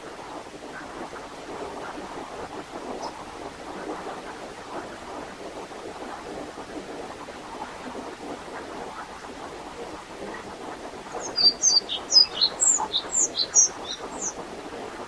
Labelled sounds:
Semicollared Flycatcher (Ficedula semitorquata)